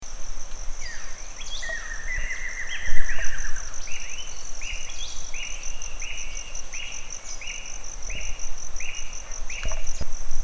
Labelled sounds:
Buff-throated Woodcreeper (Xiphorhynchus guttatus)
- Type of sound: call
- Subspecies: guttatoides
- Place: Ramal Seringal Cachoeira, Xapuri, Acre, Brazil
- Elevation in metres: 260
- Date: 2013-06-24 06:30